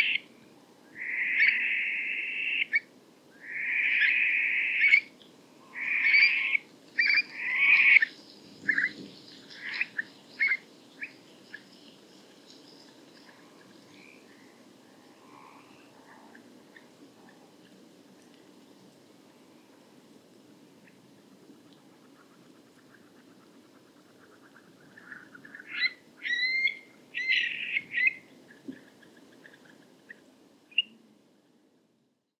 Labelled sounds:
Eurasian Stone-curlew (Burhinus oedicnemus)